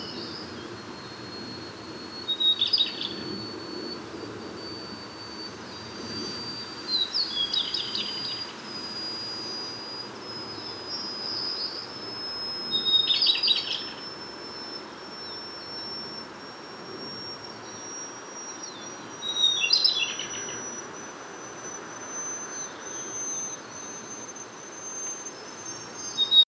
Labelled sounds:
Yellow-bellied Bush Warbler (Horornis acanthizoides)
- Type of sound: song
- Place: Guanwu, Taiwan
- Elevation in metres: 2200
- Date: 2020-06-11 05:30